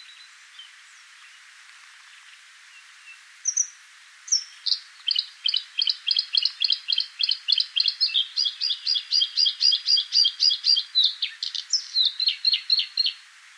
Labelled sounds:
Bluethroat (Luscinia svecica)
- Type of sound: song